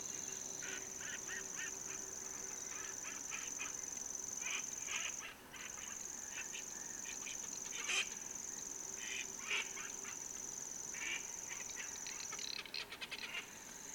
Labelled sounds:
Garganey (Spatula querquedula)
- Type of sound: call, flight call, song
- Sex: female, male
- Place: Hensies, Hainaut, Wallonie, Belgium
- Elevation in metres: 20
- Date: 2020-04-14 21:15
- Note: 3 birds calling, singing on the water. Probably 1F & 2 M (too dark to be sure) & call in flight. HP Filter 750Hz -6dB. Mix of Telinga Pro 5 & EM184 + H5